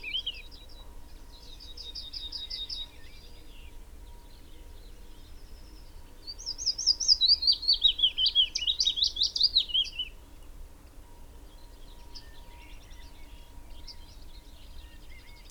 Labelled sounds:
Willow Warbler (Phylloscopus trochilus)
- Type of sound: song